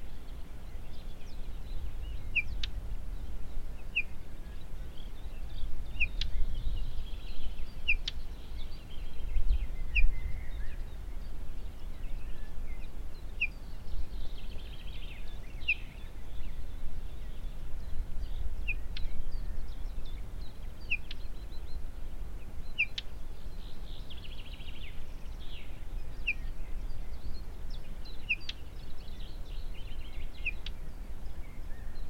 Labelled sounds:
Whinchat (Saxicola rubetra)
- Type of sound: alarm call